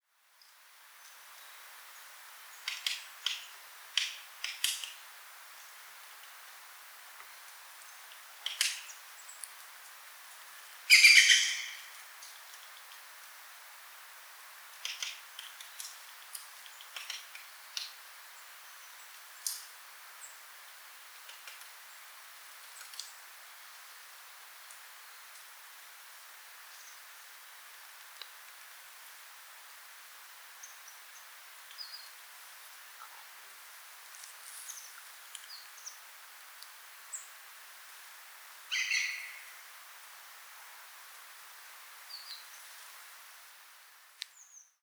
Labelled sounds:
European Green Woodpecker (Picus viridis)
- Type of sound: call, flight call
- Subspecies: karelini
- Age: adult
- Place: Ponichala Reserve, Georgia
- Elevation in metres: 360
- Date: 2021-09-29 10:30